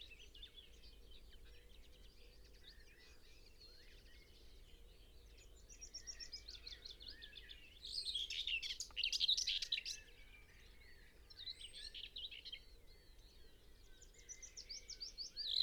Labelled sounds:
Common Whitethroat (Curruca communis)
- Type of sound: song